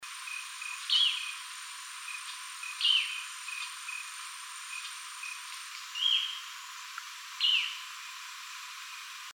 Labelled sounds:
Golden-headed Manakin (Ceratopipra erythrocephala)
- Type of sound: call
- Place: Bosque de Tapir - Puerto Santander, Amazonas, Colombia
- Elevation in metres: 260
- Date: 2022-02-18 14:00